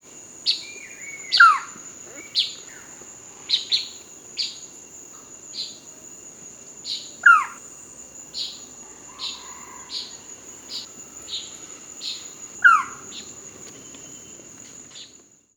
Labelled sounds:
Blue-rumped Pitta (Hydrornis soror)
- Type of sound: song
- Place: Cat Tien National Park, Cochinchina, Vietnam
- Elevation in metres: 70
- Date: 2012-12-31 17:43